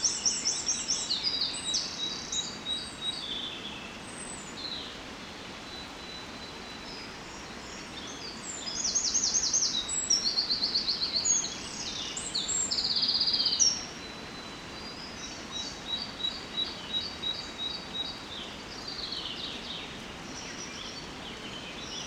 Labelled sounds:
Eurasian Wren (Troglodytes troglodytes)
- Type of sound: song